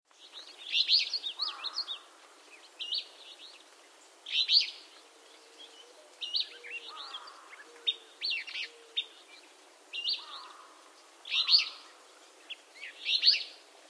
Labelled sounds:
Alder Flycatcher (Empidonax alnorum)
- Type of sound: call, song
- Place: Seal Cove, Maine, United States
- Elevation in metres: 0
- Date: 2010-07-06 05:30